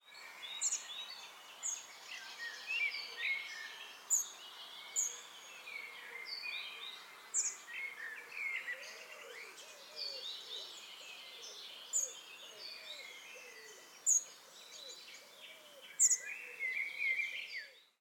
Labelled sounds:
Spotted Flycatcher (Muscicapa striata)
- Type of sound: call
- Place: South Park (near Głogów), Dolnośląskie Voivodeship, Poland
- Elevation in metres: 110
- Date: 2022-05-03 07:50